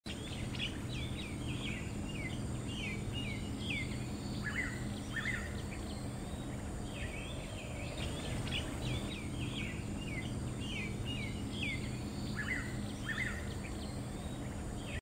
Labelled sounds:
Blue-winged Pitta (Pitta moluccensis)
- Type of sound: call, song
- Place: Sekinchan, Selangor, Malaysia
- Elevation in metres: 10
- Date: 2021-03-13 09:00